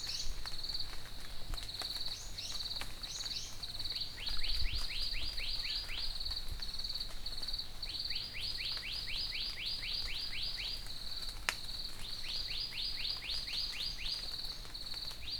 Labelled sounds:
Black-naped Monarch (Hypothymis azurea)
- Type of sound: song